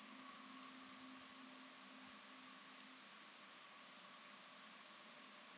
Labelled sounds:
Common Blackbird (Turdus merula)
- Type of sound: flight call, nocturnal flight call
- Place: Białystok, Białystok, podlaskie, Poland
- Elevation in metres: 150
- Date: 2020-03-19 01:30
- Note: high pass 1,5kHz filter +12dB three most common species during nocmig session at this time of the year in NE Poland